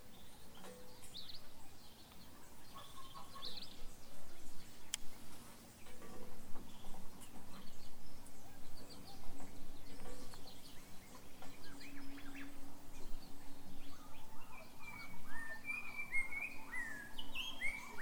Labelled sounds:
Yellow-backed Oriole (Icterus chrysater)
- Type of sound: song